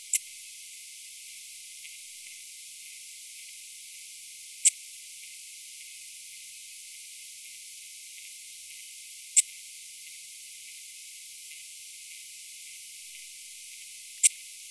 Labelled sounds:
Eupholidoptera krueperi
- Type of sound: calling song